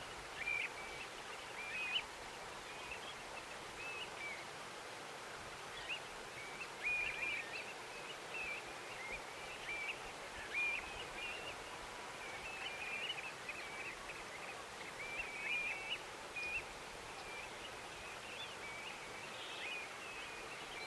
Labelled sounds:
Common Ringed Plover (Charadrius hiaticula)